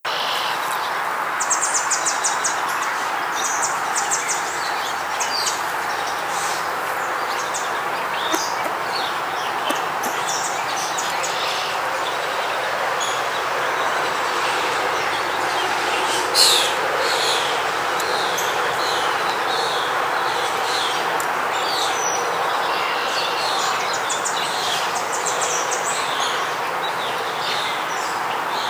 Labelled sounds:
American Yellow Warbler (Setophaga aestiva)
- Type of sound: call
- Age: juvenile
- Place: Near Croton River, Croton, New York, United States
- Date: 2013-07-09 15:40